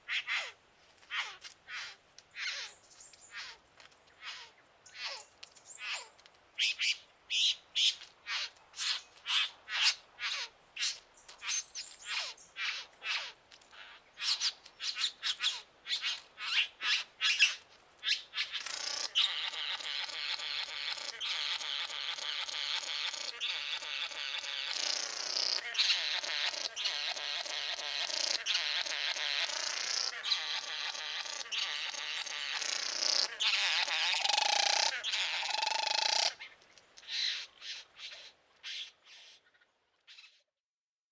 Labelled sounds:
Satin Bowerbird (Ptilonorhynchus violaceus)
- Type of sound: song
- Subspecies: violaceus
- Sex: male
- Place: Royal National Park NSW, Australia
- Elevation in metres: 220
- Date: 2012-04-10 09:30